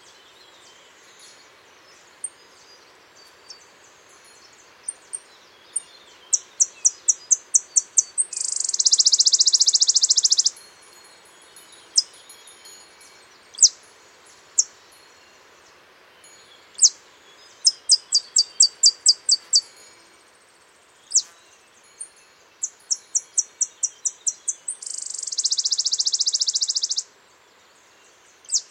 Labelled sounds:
Gansu Leaf Warbler (Phylloscopus kansuensis)
- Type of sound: song